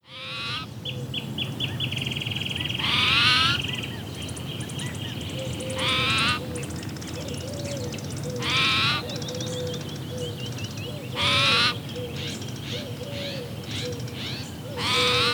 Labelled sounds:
Spotted Towhee (Pipilo maculatus)
- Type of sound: call
- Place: Santa Barbara, California, Inspiration Point Trail, United States
- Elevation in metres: 300
- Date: 2018-04-23 07:27